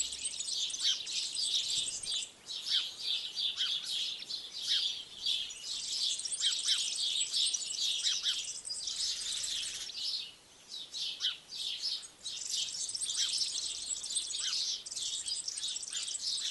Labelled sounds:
House Sparrow (Passer domesticus)